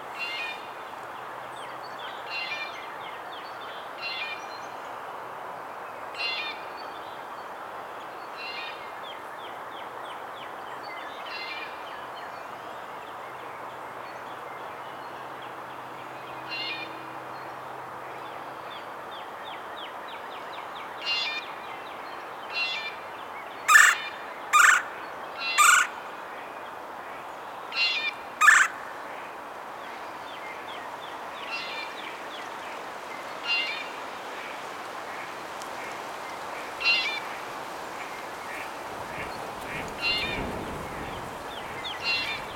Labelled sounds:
Red-bellied Woodpecker (Melanerpes carolinus)
- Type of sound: call